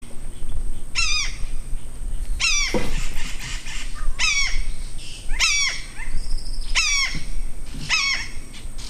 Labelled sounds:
Large-billed Tern (Phaetusa simplex)
- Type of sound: call
- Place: Laguna Pelegrino, Caquetà, Colombia
- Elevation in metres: 180
- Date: 2016-01-31 16:30